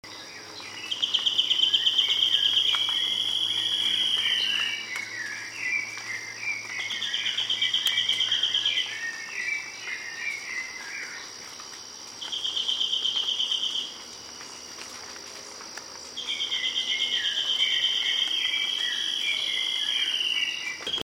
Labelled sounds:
Trilling Gnatwren (Ramphocaenus melanurus)
- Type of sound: song
- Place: Caraguatatuba, SP. Rio Mococa, Brazil
- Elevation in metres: 20
- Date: 2001-10-24 07:44
- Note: Restinga forest - in vine-covered bushes in understory